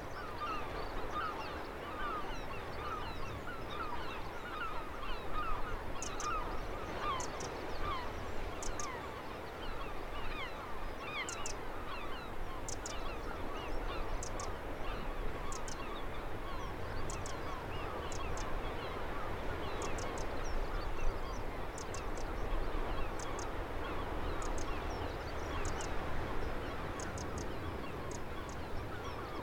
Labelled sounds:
European Herring Gull (Larus argentatus)